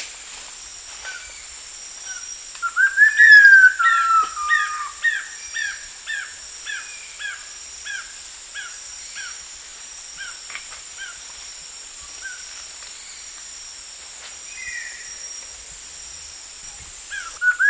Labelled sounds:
Black-throated Wren-Babbler (Turdinus atrigularis)